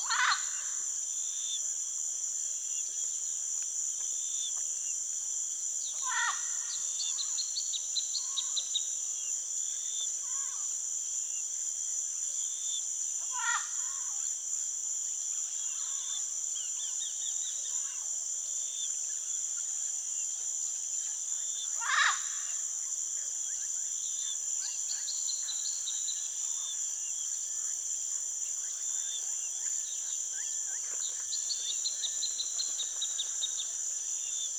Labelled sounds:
Yellow-headed Amazon (Amazona oratrix)